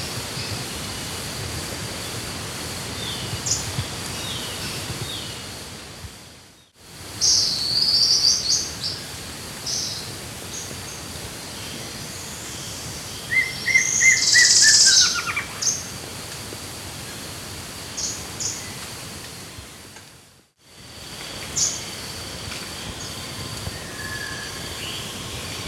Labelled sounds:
Marble-faced Bristle Tyrant (Pogonotriccus ophthalmicus)
- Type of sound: call